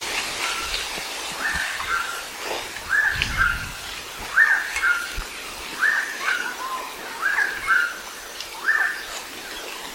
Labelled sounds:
Helmeted Friarbird (Philemon buceroides)
- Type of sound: song
- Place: Pantar Island, near Bagang, Indonesia
- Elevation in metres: 80
- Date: 2014-10-09 15:00